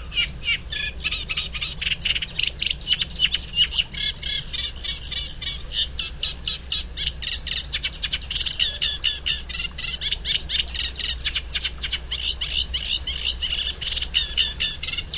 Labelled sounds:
Eurasian Reed Warbler (Acrocephalus scirpaceus)
- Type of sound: song